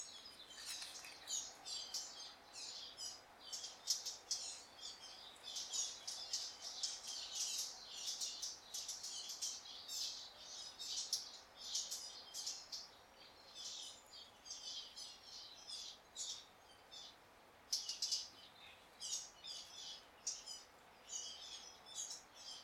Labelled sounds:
Eurasian Blackcap (Sylvia atricapilla)
- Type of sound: alarm call, call
- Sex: female, male
- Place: Universidad de Alicante, San Vicente del Raspeig, Alicante, Comunidad Valenciana, Spain
- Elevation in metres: 90
- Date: 2021-03-04 13:00
- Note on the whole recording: A tree with several individuals, mix of male and female. I recognise the alarm call, but if anyone could give me more info on the other call that would be much appreciated!